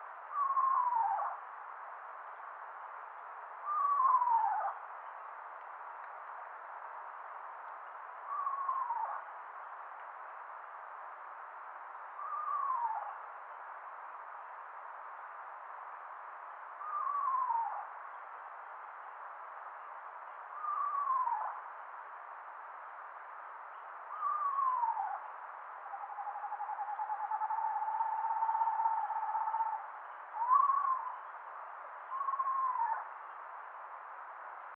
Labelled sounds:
Eastern Screech Owl (Megascops asio)
- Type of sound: call